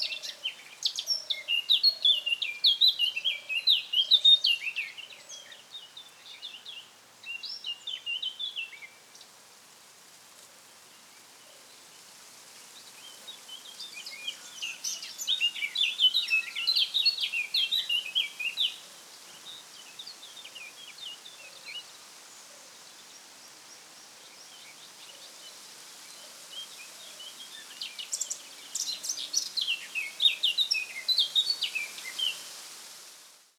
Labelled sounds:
Eurasian Blackcap (Sylvia atricapilla)
- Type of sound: song